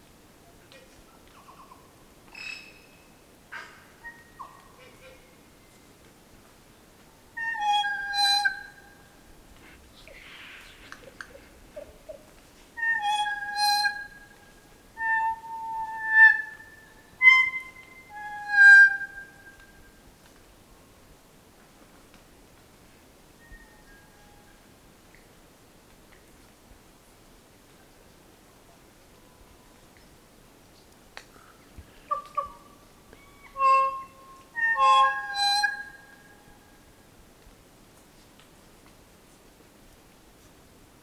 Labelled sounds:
North Island Kokako (Callaeas wilsoni)